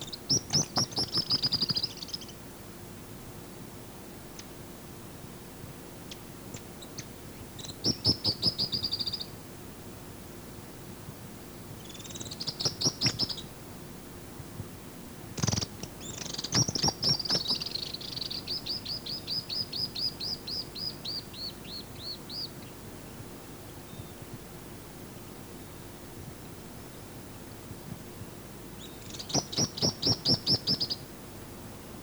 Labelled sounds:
Stripe-crowned Spinetail (Cranioleuca pyrrhophia)
- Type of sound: call